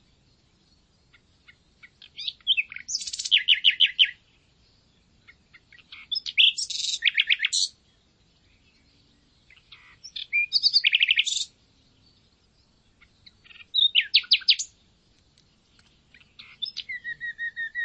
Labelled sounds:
Common Nightingale (Luscinia megarhynchos)
- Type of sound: song